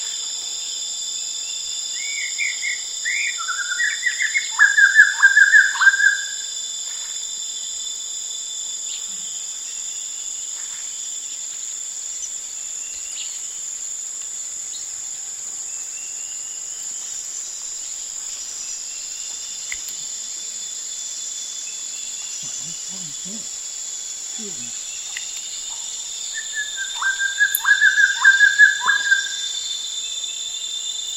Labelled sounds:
White-crowned Shama (Copsychus stricklandii)
- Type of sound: call, song
- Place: Gomantong Caves, Kinabatangan, Sabah, Borneo, Malaysia
- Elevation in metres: 30
- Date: 2015-04-12 15:30